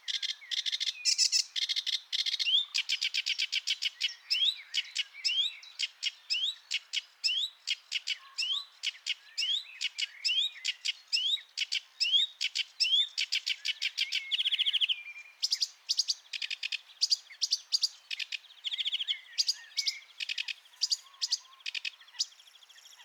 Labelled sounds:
Sedge Warbler (Acrocephalus schoenobaenus)
- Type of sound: song